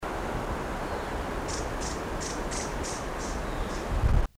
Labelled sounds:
Black-thighed Puffleg (Eriocnemis derbyi)
- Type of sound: call
- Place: El Bosque, Reserva Zona Alta Rio Quindio, Quindio, Colombia
- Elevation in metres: 3100
- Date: 1998-11-19 10:00